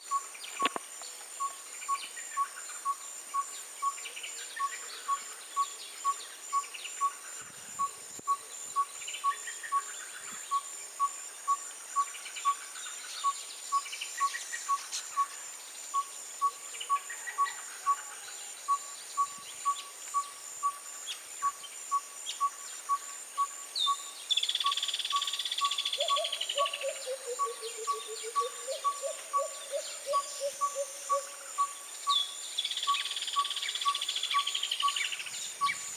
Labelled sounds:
Yellow-rumped Tinkerbird (Pogoniulus bilineatus)
- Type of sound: call
- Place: Kakum National Park, Ghana
- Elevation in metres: 170
- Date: 2018-04-27 07:30
- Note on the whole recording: Single individual at Kakum NP